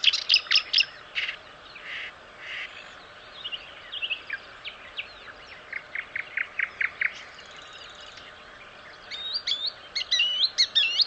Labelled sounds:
Marsh Warbler (Acrocephalus palustris)
- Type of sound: song